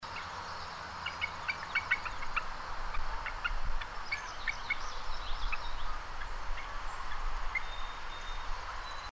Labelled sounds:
Bald Eagle (Haliaeetus leucocephalus)
- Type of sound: call
- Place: Upper Moreland Township (near Bryn Athyn), Montgomery County, Pennsylvania, United States
- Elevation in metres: 80
- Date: 2017-07-29 09:40